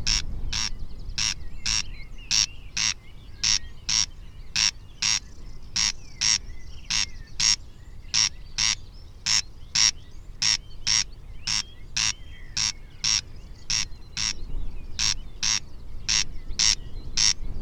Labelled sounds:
Corn Crake (Crex crex)
- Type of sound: song